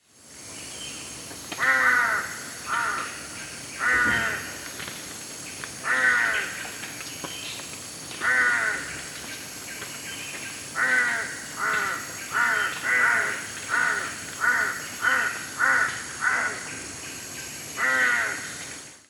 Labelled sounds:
Large-billed Crow (Corvus macrorhynchos)
- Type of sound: call
- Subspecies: macrorhynchos
- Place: Ulu Muda, Kedah (nr Earth Lodge), Malaysia
- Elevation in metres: 120
- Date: 2018-03-21 08:30